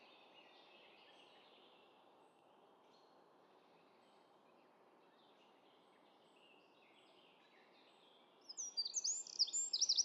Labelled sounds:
Eurasian Wren (Troglodytes troglodytes)
- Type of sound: song